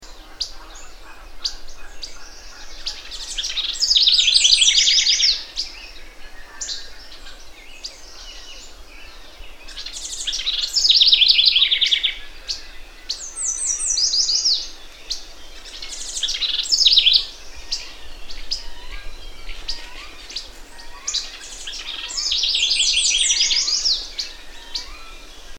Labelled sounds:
House Wren (Troglodytes aedon)
- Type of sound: km south of Fishing Lake, SK song
- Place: Canada
- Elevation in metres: 3
- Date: 2013-05-22 06:13